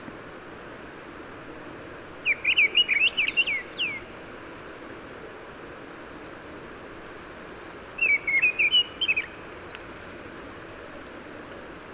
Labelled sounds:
Mistle Thrush (Turdus viscivorus)
- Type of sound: song
- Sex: male
- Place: Arrondissement de Vichy (near Le Breuil), Allier, Auvergne-Rhône-Alpes, France
- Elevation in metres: 400
- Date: 2024-01-27 10:00